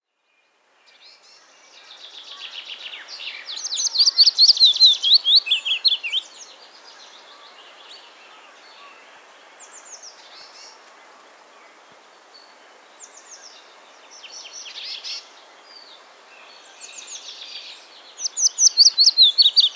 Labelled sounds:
Willow Warbler (Phylloscopus trochilus)
- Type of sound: song
- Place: Uutela, Helsinki, Uusimaa, Finland
- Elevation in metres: 10
- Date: 2020-05-04 07:00